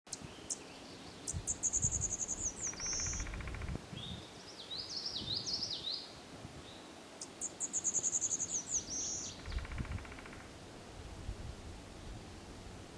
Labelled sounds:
Golden-winged Warbler (Vermivora chrysoptera)
- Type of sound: song
- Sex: male
- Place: Monson Center, Hollis, Hillsborough County, New Hampshire, United States
- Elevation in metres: 170
- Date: 2018-05-18 15:30